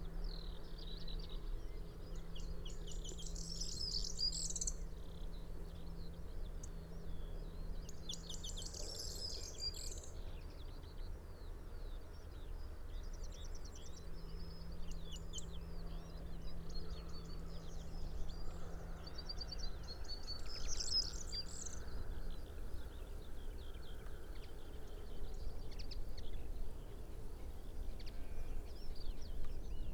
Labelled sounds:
Corn Bunting (Emberiza calandra)
- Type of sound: song
- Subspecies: calandra
- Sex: male
- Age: adult
- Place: Ryedale District (near West Lutton), North Yorkshire, England, United Kingdom
- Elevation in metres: 90
- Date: 2022-04-11 09:03